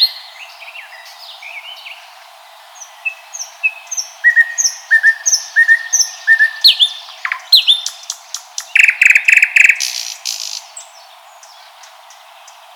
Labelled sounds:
Thrush Nightingale (Luscinia luscinia)
- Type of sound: song